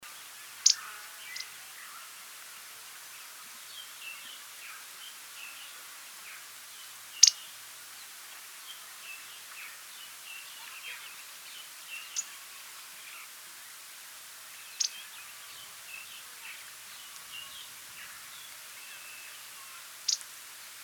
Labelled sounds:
Red-faced Crombec (Sylvietta whytii)
- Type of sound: song
- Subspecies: jacksoni
- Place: Baringo Cliffs, Lake Baringo, Kenya
- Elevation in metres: 1000
- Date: 2018-11-20 10:12
- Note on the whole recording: same bird as XC451548